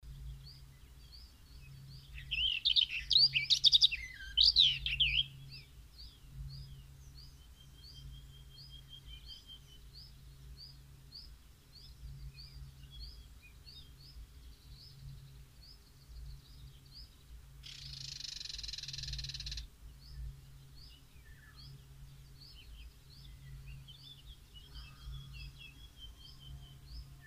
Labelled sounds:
Barred Warbler (Curruca nisoria)
- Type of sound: alarm call, song
- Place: Brandenburg (near Jüterbog), Brandenburg, Germany
- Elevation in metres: 100
- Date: 2017-05-23 06:00